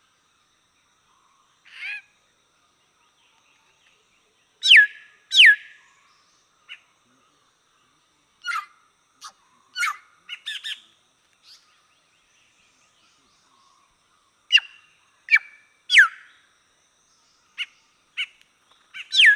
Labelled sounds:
Sri Lanka Hill Myna (Gracula ptilogenys)
- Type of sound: song